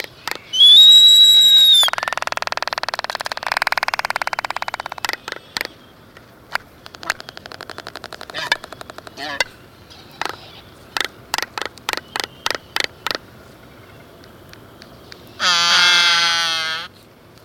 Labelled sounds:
Laysan Albatross (Phoebastria immutabilis)